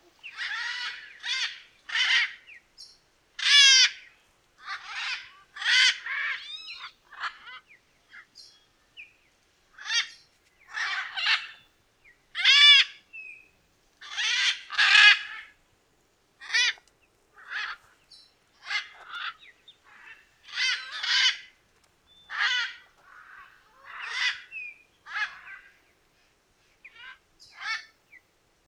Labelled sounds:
Blue-throated Macaw (Ara glaucogularis)
- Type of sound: call